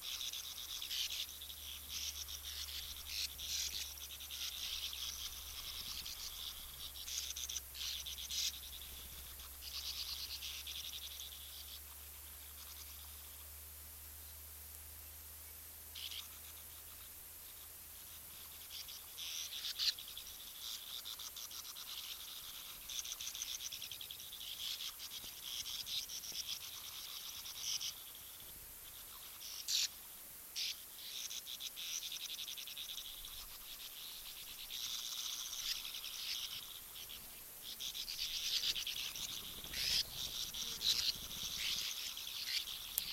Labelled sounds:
Sand Martin (Riparia riparia)